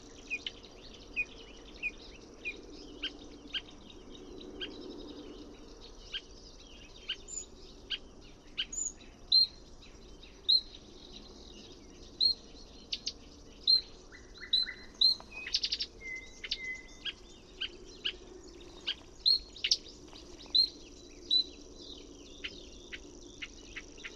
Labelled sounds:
Marsh Warbler (Acrocephalus palustris)